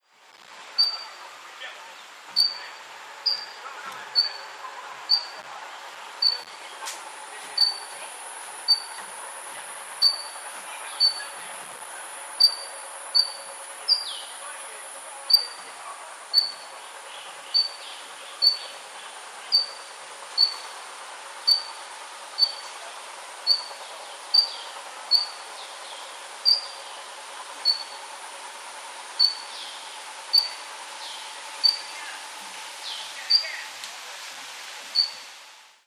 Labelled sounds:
Sakhalin Leaf Warbler (Phylloscopus borealoides)
- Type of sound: call
- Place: Central Catchment Nature Reserve, Singapore
- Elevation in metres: 60
- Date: 2018-12-31 11:00